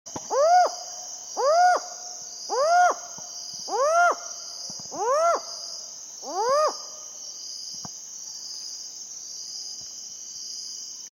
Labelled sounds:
Black-banded Owl (Strix huhula)
- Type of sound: alarm call
- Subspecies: huhula
- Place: Jardim do Mulato, Piauí, Brazil
- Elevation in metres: 160
- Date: 2017-08-06 23:46
- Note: This specimen was recorded during field work. After a few minutes of playback, this individual reproduced a call that seemed to alert me. Bird registered in a type of vegetation called "babaçual" in the limete of the caatinga biome